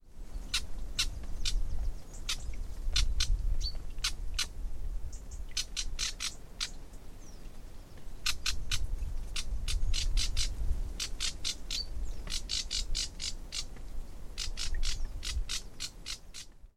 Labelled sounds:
Sedge Warbler (Acrocephalus schoenobaenus)
- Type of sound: call
- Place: Near Roonagh Pier, County Mayo, Ireland
- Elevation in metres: 10
- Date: 2016-08-01 20:00